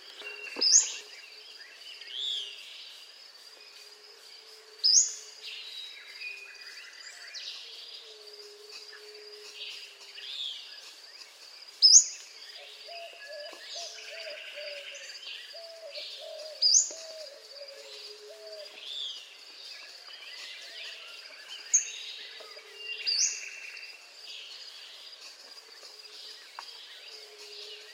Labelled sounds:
Pacific-slope Flycatcher (Empidonax difficilis)
- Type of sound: call